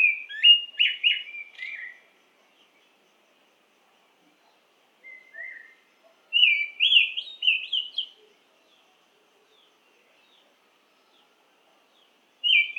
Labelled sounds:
Grey-winged Blackbird (Turdus boulboul)
- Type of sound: song